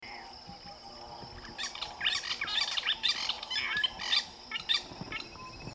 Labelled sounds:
Fork-tailed Drongo (Dicrurus adsimilis)
- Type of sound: song
- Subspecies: fugax
- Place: Maasai Education Centre, Narok County, Kenya
- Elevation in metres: 1900
- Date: 2017-03-25 08:40